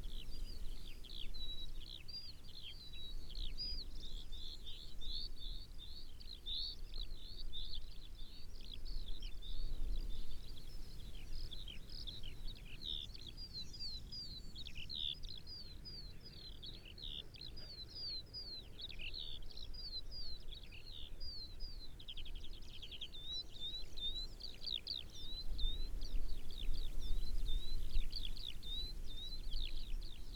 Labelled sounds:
Eurasian Skylark (Alauda arvensis)
- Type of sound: song